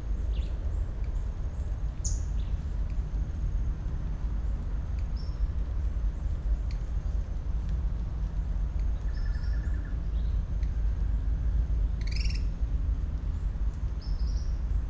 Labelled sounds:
Pale-eyed Pygmy Tyrant (Atalotriccus pilaris)
- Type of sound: song